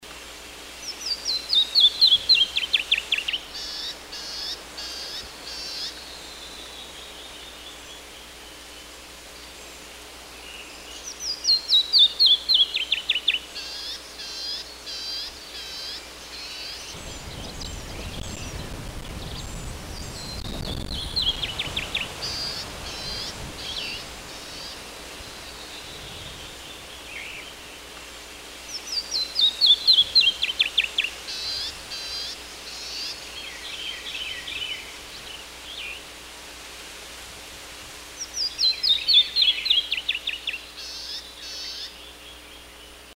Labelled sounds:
Canyon Wren (Catherpes mexicanus)
- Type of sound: begging call, song
- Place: Lost Maples State Park, Bandera County, Texas, United States
- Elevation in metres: 550
- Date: 2013-06-28 12:30